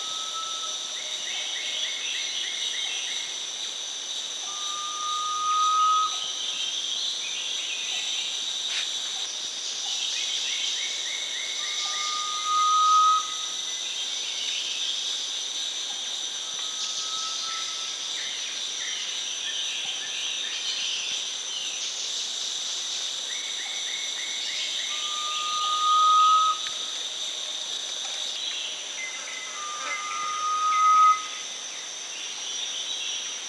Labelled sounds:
Garnet Pitta (Erythropitta granatina)
- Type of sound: song